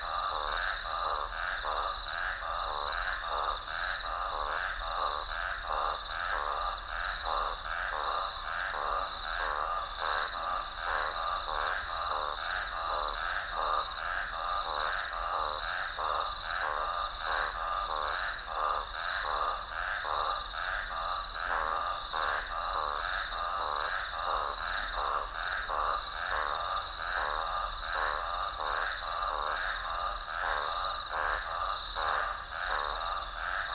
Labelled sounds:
Garman's Toad (Sclerophrys garmani)
- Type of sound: advertisement call